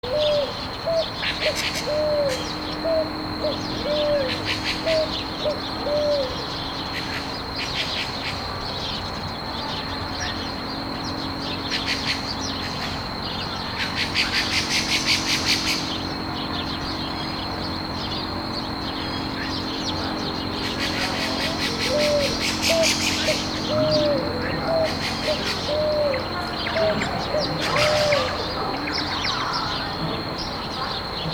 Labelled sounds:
Picazuro Pigeon (Patagioenas picazuro)
- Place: PN Iguacu, Parana state, Brazil
- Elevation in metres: 220
- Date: 2022-07-03 07:36